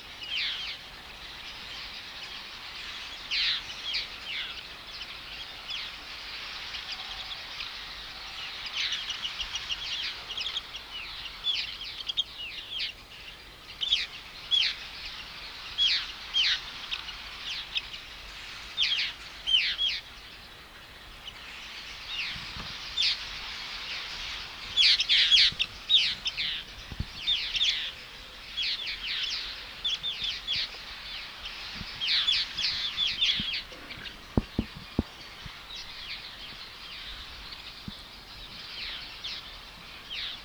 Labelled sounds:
South African Cliff Swallow (Petrochelidon spilodera)
- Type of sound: call